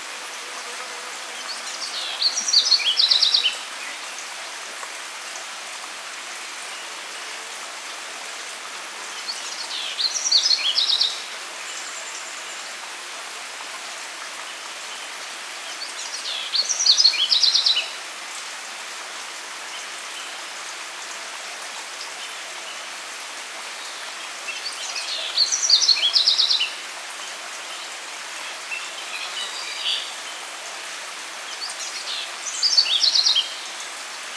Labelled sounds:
House Wren (Troglodytes aedon)
- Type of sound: song
- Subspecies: cahooni
- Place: Km 260 on Hwy 16 to Yecora, Sonora, Mexico
- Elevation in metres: 1700
- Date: 2015-08-15 08:20